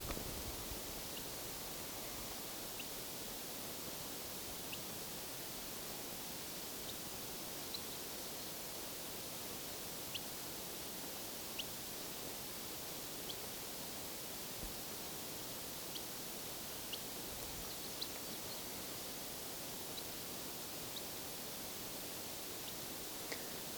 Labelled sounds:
American Grey Flycatcher (Empidonax wrightii)
- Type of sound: call
- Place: Bear Canyon, Pryor Mountains, Carbon County, Montana, United States
- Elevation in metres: 1600
- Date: 2017-05-19 19:48